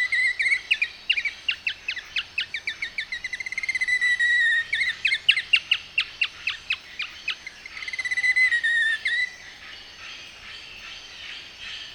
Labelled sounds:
Tschudi's Woodcreeper (Xiphorhynchus chunchotambo)
- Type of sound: song